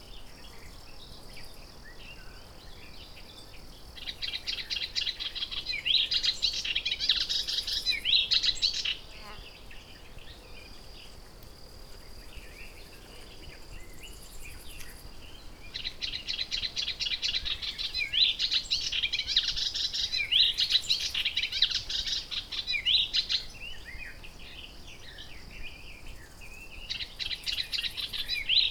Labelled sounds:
Melodious Warbler (Hippolais polyglotta)
- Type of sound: song
- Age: adult
- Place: Arrondissement de Poitiers (near Quinçay), Vienne, Nouvelle-Aquitaine, France
- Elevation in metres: 150
- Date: 2023-06-27 12:00